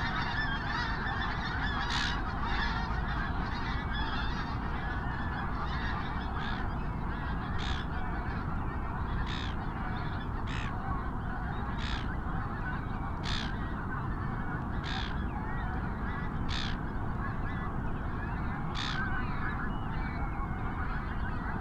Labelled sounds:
Pink-footed Goose (Anser brachyrhynchus)